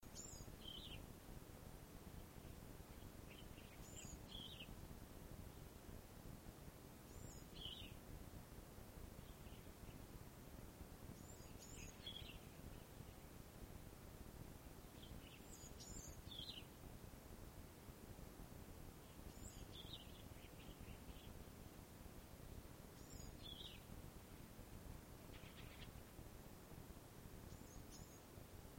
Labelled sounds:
Northern Black Flycatcher (Melaenornis edolioides)
- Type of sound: call, song
- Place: Mara Siria Camp, Mara Triangle, Kenya
- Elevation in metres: 1800
- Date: 2014-10-26 06:00